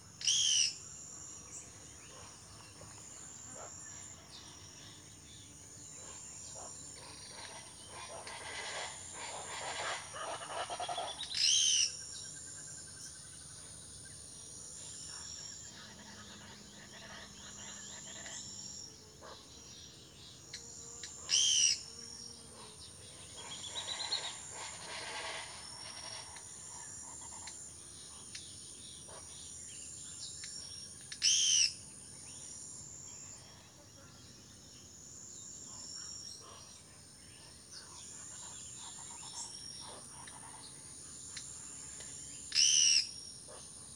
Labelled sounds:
Pale-eyed Pygmy Tyrant (Atalotriccus pilaris)
- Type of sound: song